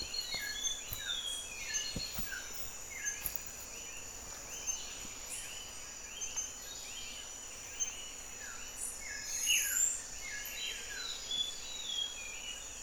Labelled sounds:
Black-cheeked Ant Tanager (Habia atrimaxillaris)
- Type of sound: song